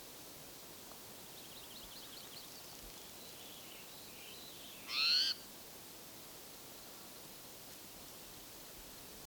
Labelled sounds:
Spotted Towhee (Pipilo maculatus)
- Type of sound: call
- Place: Bear Canyon, Pryor Mountains, Carbon County, Montana, United States
- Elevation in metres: 1600
- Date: 2017-05-20 13:24